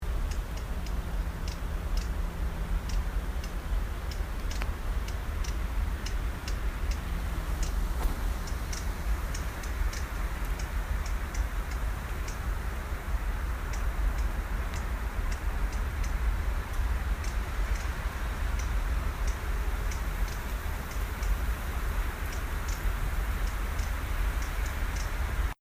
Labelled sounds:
Manchurian Bush Warbler (Horornis canturians)
- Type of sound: call
- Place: Doumen-Hiking Trail, Kinmen, Taiwan
- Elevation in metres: 40
- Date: 2016-12-27 13:30
- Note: I presume Japanese or Manchurian Bush-Warbler, but can not sure which one. Please ID for me. Thanks!